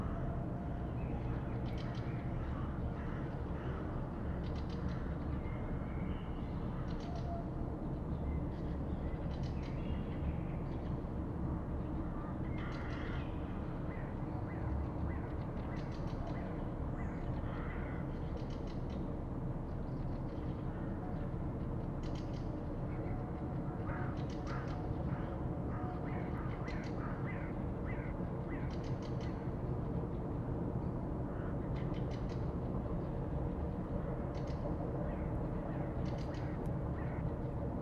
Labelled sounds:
Fieldfare (Turdus pilaris)
- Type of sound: call, song
- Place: L'vivs'ka city council (near L'viv), Lviv Oblast, Ukraine
- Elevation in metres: 340
- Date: 2024-02-25 07:00